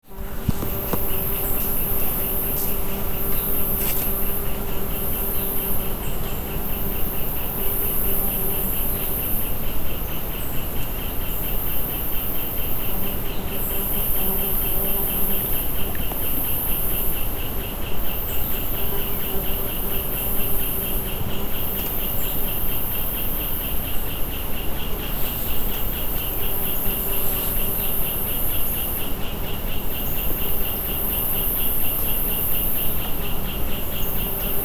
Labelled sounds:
Magdalena Tapaculo (Scytalopus rodriguezi)
- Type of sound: song
- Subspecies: rodriguezi
- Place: Suaza, Huila, Colombia
- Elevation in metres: 1900
- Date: 2022-01-15 11:30